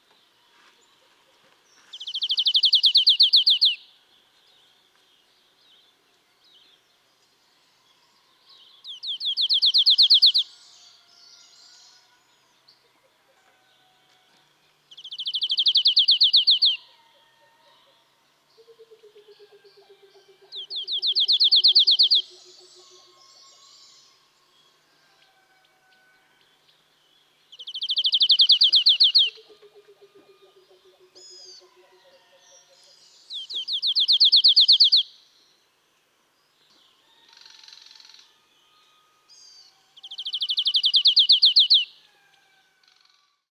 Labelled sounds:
Rand's Warbler (Randia pseudozosterops)
- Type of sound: song